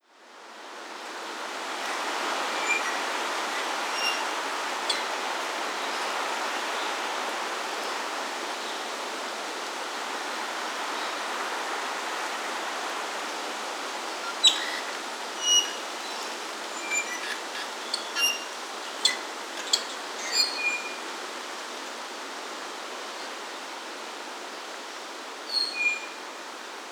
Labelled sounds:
Iiwi (Drepanis coccinea)
- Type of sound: song
- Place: Hosmer Grove, Haleakala N. P., Maui, Hawaiian Is., USA, United States
- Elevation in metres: 2000
- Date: 2016-06-14 08:35